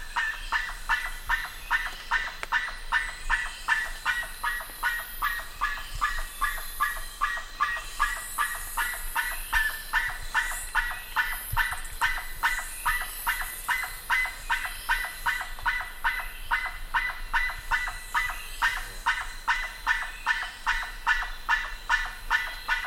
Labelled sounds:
Cauca Guan (Penelope perspicax)
- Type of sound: alarm call